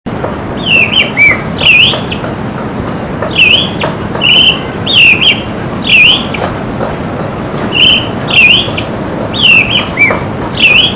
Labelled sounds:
Austral Thrush (Turdus falcklandii)
- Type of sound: song
- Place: Macul, Region Metropolitana de Santiago., Chile
- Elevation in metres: 600
- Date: 2003-11-16 00:04